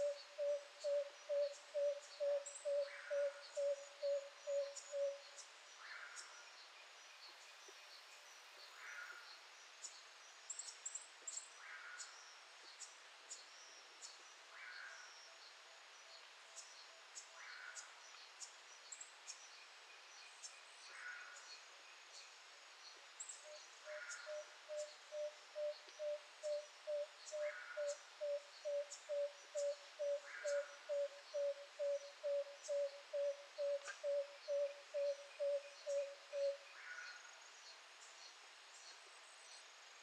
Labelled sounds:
Tawny-bellied Screech Owl (Megascops watsonii)
- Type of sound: song